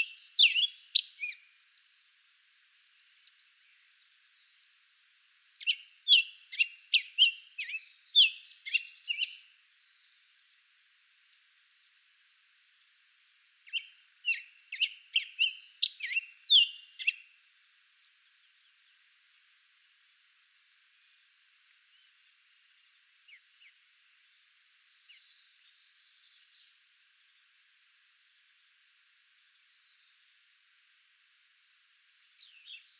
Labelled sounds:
Hepatic Tanager (Piranga hepatica)